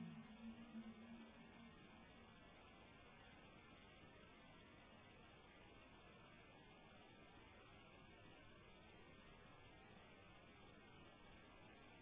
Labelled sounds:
Blakiston's Fish Owl (Bubo blakistoni)
- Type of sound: duet